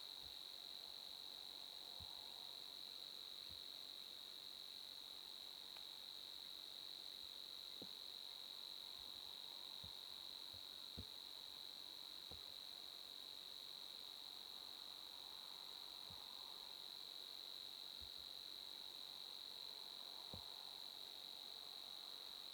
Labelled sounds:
Savi's Warbler (Locustella luscinioides)
- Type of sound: song